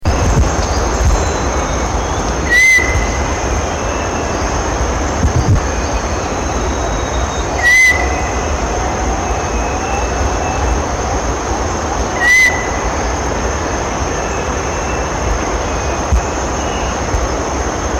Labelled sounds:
Dark-throated Oriole (Oriolus xanthonotus)
- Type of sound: call, song
- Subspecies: consobrinus
- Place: Borneo Rainforest Lodge, Danum Valley, Sabah, Borneo, Malaysia
- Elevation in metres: 150
- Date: 1996-12-24 09:30